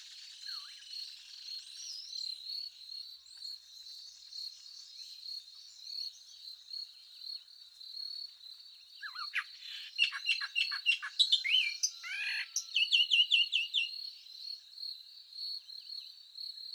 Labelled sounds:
Blue Mockingbird (Melanotis caerulescens)